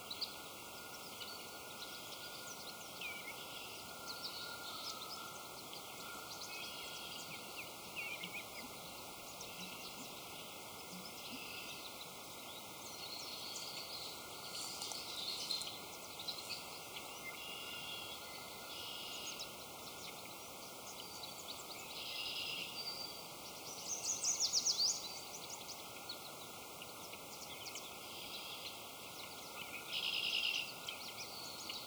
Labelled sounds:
American Bittern (Botaurus lentiginosus)
- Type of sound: song